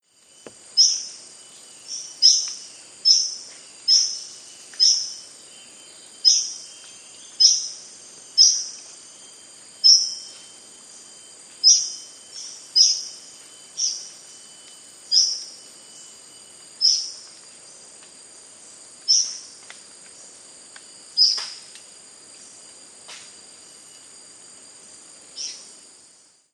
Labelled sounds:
Siberian Blue Robin (Larvivora cyane)
- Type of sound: call
- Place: Central Catchment Nature Reserve, Singapore
- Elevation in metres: 60
- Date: 2019-11-13 09:30
- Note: Responded strongly to a song playback from Siberia, but not Japan